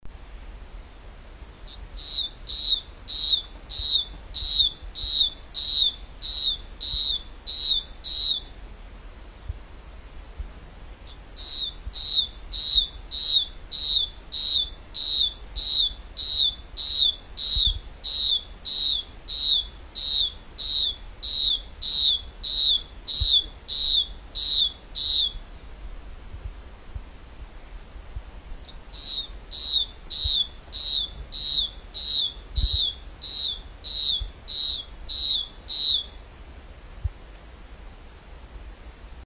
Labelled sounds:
Javan Bush Warbler (Locustella montis)
- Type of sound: song
- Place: Ijen, East Java, Indonesia
- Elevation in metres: 2100
- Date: 2009-11-13 06:04
- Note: Aka Javan Bush-Warbler